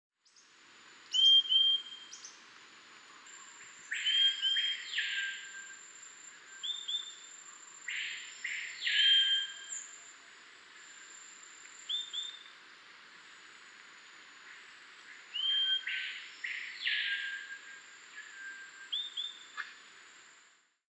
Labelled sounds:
Finsch's Euphonia (Euphonia finschi)
- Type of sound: call
- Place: Mozeskreek area, W Suriname, Suriname
- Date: 2014-03-10 11:15